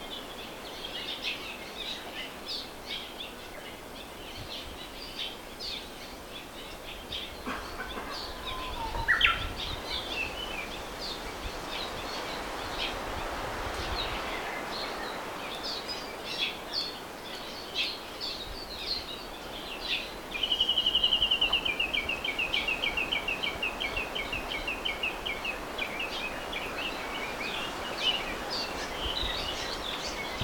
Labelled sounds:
Japanese Bush Warbler (Horornis diphone)